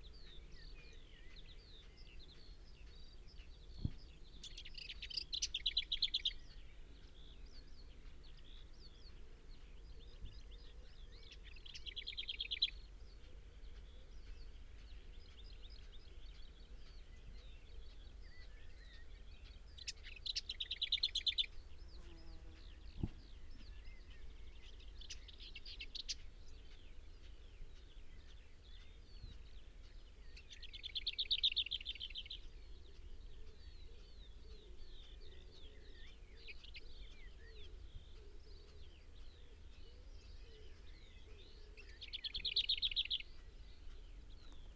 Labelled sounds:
Lesser Whitethroat (Curruca curruca)
- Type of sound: song